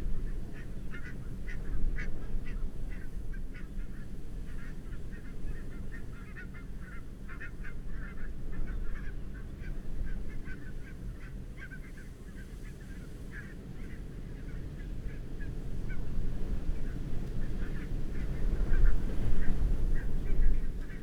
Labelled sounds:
Barnacle Goose (Branta leucopsis)